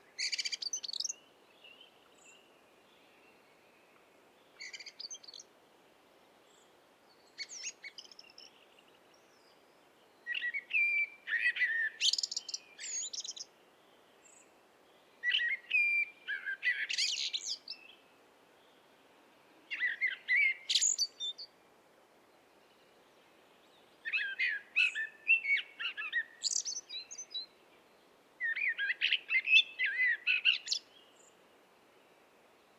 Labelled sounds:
Common Blackbird (Turdus merula)
- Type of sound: song